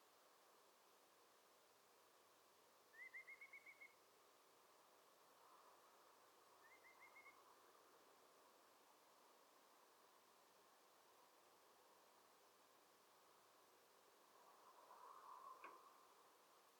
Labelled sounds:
Eurasian Whimbrel (Numenius phaeopus)
- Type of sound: nocturnal flight call